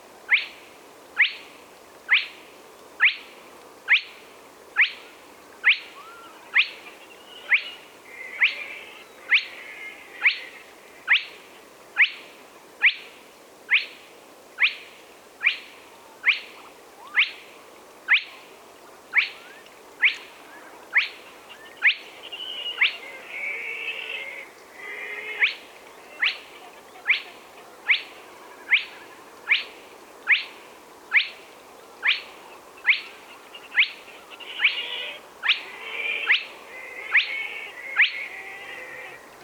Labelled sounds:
Spotted Crake (Porzana porzana)
- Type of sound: song